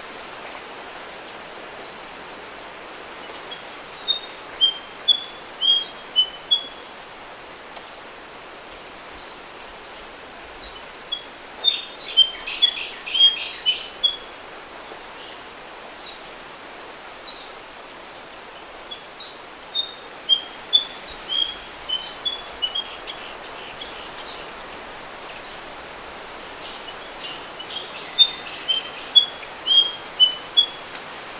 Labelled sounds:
Northern Fantail (Rhipidura rufiventris)
- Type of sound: song